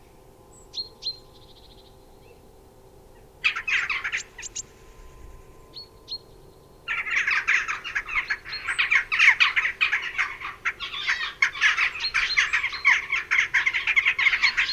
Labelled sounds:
Western Jackdaw (Coloeus monedula)
- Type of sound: call